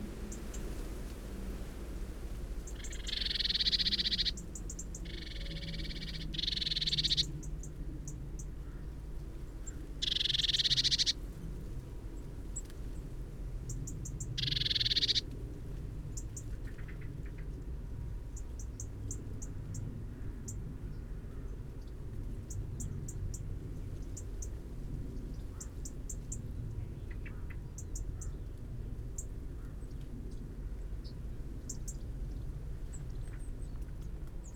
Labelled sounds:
Great Tit (Parus major)
- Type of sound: call
- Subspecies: newtoni
- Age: adult
- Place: Ryedale District, (near Helperthorpe), North Yorkshire, England, United Kingdom
- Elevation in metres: 80
- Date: 2019-10-10 09:07
- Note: Great tit call ... parabolic ... not filtered ... background noise